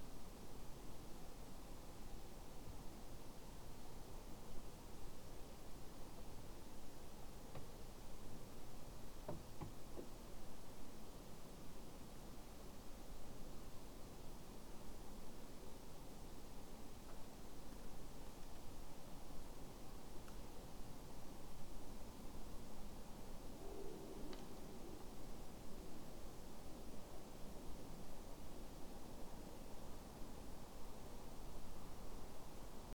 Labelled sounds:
Great Grey Owl (Strix nebulosa)
- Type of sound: song